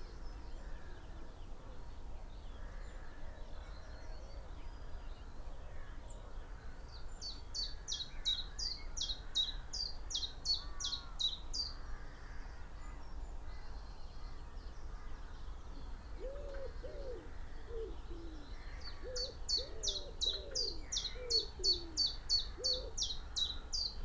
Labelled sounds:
Carrion Crow (Corvus corone)